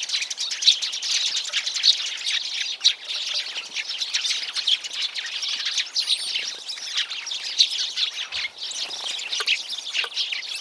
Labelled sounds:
Eurasian Tree Sparrow (Passer montanus)
- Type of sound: call